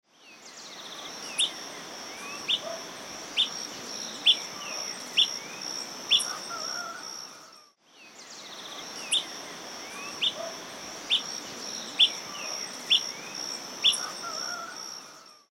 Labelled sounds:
Olive-chested Flycatcher (Myiophobus cryptoxanthus)
- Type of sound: call
- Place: Palanda, Zamora Chinchipe, Ecuador
- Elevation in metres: 1400
- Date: 2016-02-22 10:00